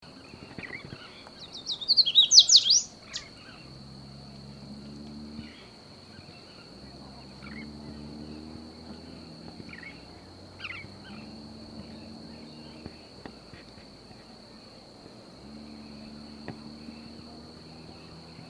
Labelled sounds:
Mangrove Warbler (Setophaga petechia)
- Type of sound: song
- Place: Estero Santa Cruz, Sonora, Mexico
- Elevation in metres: 0
- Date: 2014-05-17 06:00
- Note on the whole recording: Natural song from a male in Black Mangroves